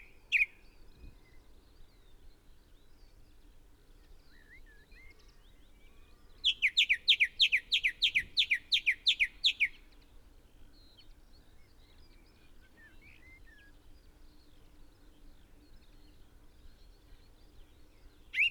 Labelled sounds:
Song Thrush (Turdus philomelos)
- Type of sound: song